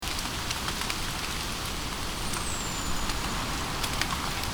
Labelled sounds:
Barred Fruiteater (Pipreola arcuata)
- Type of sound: song
- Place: Bosque Paja Blanca, Chotas, Cajamarca, Peru
- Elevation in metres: 3000
- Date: 2008-08-08 7:30